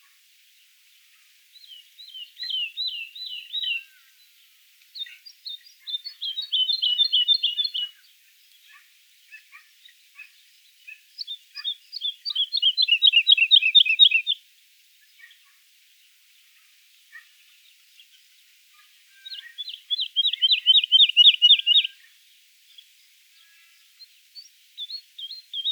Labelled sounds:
Woodlark (Lullula arborea)
- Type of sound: song
- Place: Cinigiano (near Poggi del Sasso), Provincia di Grosseto, Toscana, Italy
- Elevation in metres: 320
- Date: 2016-07-01 19:30